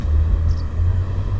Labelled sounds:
White Wagtail (Motacilla alba)
- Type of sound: flight call, nocturnal flight call
- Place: Great Britain (near Hunmanby), North Yorkshire, England, United Kingdom
- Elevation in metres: 60
- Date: 2020-10-15 06:30